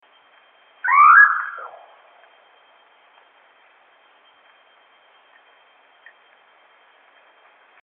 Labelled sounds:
Blyth's Frogmouth (Batrachostomus affinis)
- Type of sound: song
- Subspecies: continentalis
- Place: Doi Chiang Dao, Thailand
- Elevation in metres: 1300
- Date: 2012-03-30